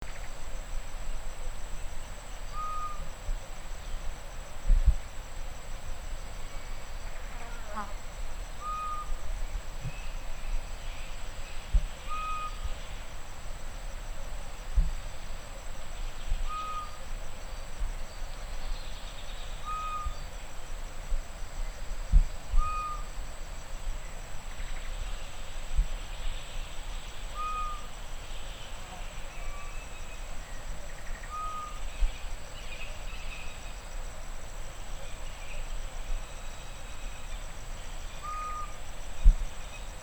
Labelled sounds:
Large-headed Flatbill (Ramphotrigon megacephalum)
- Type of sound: call
- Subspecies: bolivianum
- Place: Ramal Icuriã, Assis Brasil, Acre, Brazil
- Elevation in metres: 320
- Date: 2013-06-26 06:30